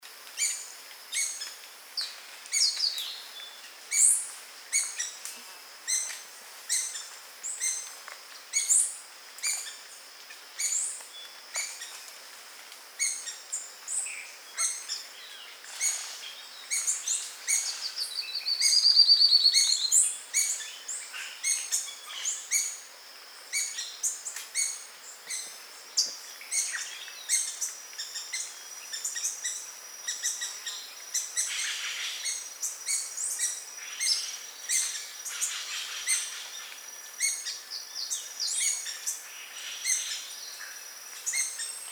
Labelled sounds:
Grey Elaenia (Myiopagis caniceps)
- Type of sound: call, song
- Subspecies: cinerea
- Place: Morro de Calzada, San Martin, Peru
- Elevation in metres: 900
- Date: 2014-10-08 10:00
- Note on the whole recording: This was response to playback from a bird that was part of a mixed-species flock in border between primary and secondary forest at base of mountain. It was perched about 10-15m up in upper mid-story. As far as I know, this is the first record from the Mayo valley